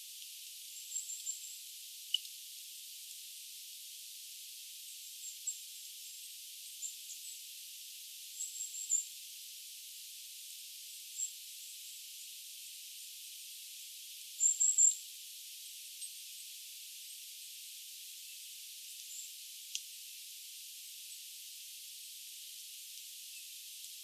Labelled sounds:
Goldcrest (Regulus regulus)
- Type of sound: call